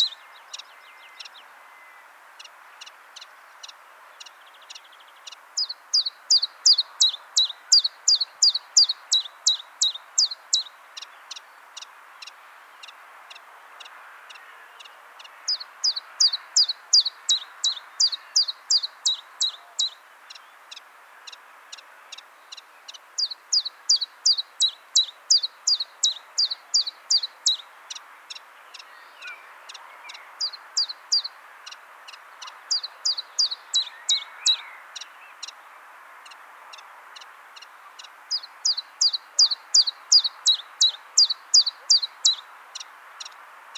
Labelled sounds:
Common Chiffchaff (Phylloscopus collybita)